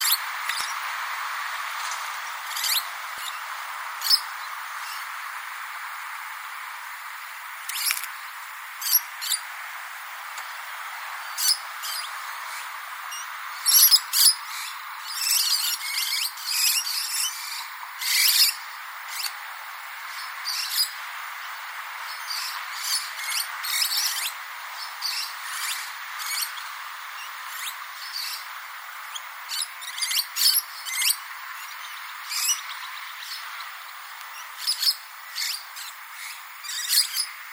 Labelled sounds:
Musk Lorikeet (Glossopsitta concinna)
- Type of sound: call
- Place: Warwick, Australia
- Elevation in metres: 120
- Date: 2010-06-11 12:12
- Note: small flock feeding in Eucalyptus sideroxylon, Red Ironbark